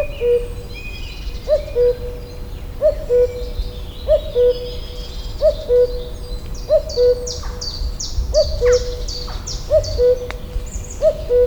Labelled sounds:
Common Cuckoo (Cuculus canorus)
- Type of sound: song